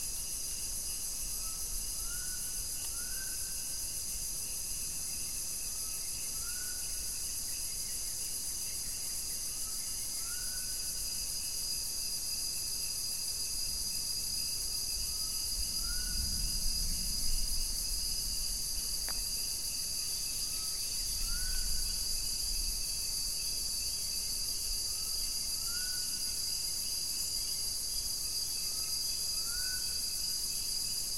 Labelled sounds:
Black Cuckoo (Cuculus clamosus)
- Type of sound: song
- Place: Lompole, Bandundu, Mai-Ndombe, Congo (Democratic Republic)
- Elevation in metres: 360
- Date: 2023-01-02